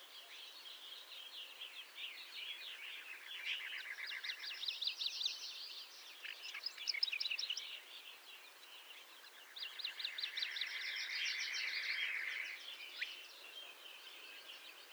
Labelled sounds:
House Wren (Troglodytes aedon)